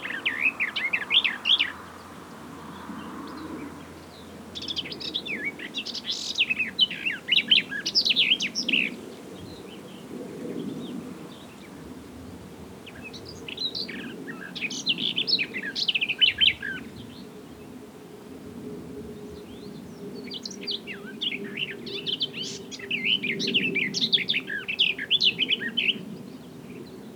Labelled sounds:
Garden Warbler (Sylvia borin)
- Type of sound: song